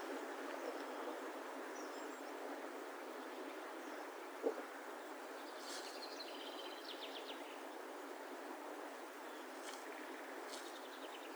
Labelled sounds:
Lesser Spotted Woodpecker (Dryobates minor)
- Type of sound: drumming